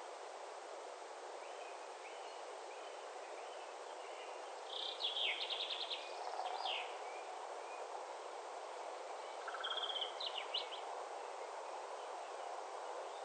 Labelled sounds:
Great Spotted Woodpecker (Dendrocopos major)